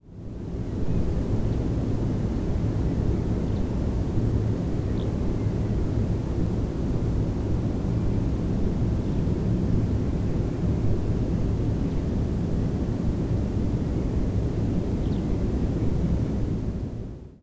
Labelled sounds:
Eurasian Skylark (Alauda arvensis)
- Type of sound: flight call
- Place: Tarnos, Landes, Nouvelle-Aquitaine, France
- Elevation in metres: 40
- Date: 2019-03-02 05:30
- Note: filter : amplified